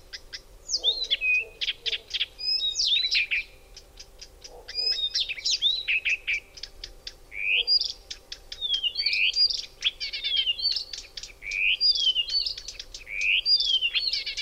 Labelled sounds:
Blyth's Reed Warbler (Acrocephalus dumetorum)